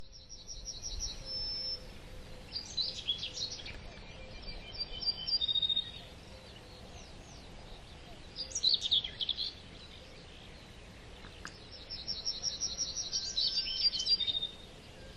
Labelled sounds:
Ortolan Bunting (Emberiza hortulana)
- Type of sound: song
- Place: Gmina Bierutów (near Wabienice), Oleśnica County, Lower Silesian Voivodeship, Poland
- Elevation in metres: 190
- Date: 2013-05-22 11:00